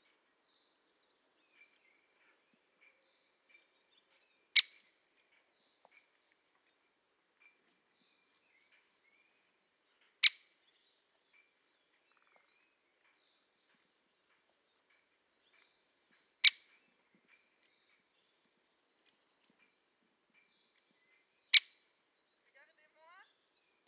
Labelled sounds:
Great Spotted Woodpecker (Dendrocopos major)
- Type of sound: call